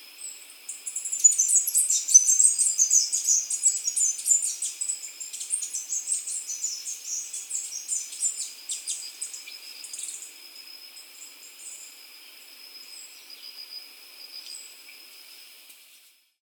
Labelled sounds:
Three-striped Warbler (Basileuterus tristriatus)